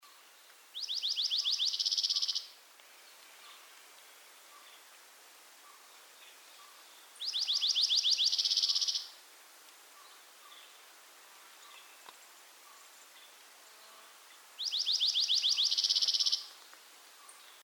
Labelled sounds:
Dark-eyed Junco (Junco hyemalis)
- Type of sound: song
- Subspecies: thurberi
- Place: Middle Peak, San Diego, California, United States
- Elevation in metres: 1700
- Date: 2000-06-11 09:30
- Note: interesting variant on more typical junco songs